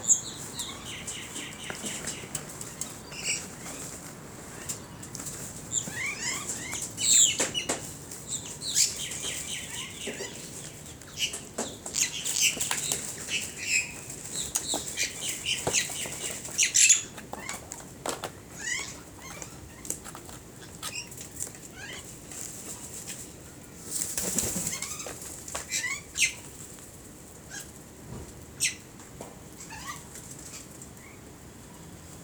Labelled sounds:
Australian White Ibis (Threskiornis molucca)
- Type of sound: call